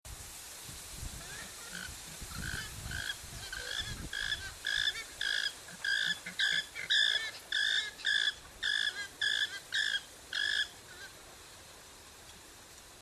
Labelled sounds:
Western Swamphen (Porphyrio porphyrio)
- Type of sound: call
- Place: Ludo (Quinta do Lago near Almancil), Loulé, Faro, Portugal
- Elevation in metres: 0
- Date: 2019-08-20 11:59